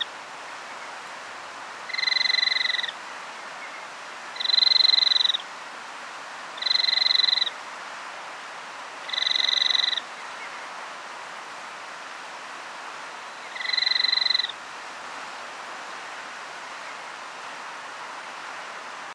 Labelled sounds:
Loja Tapaculo (Scytalopus androstictus)
- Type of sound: call